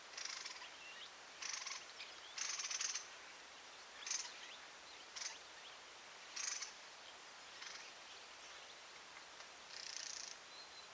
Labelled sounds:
Mistle Thrush (Turdus viscivorus)
- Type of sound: flight call
- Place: Córdoba (near Santa María de Trassierra), Córdoba, Andalucía, Spain
- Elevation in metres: 360
- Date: 2022-12-21